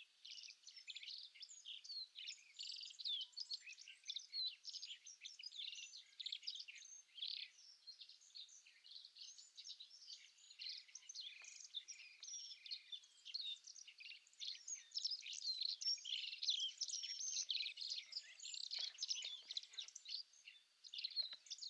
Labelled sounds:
Black-faced Bunting (Emberiza spodocephala)
- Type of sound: subsong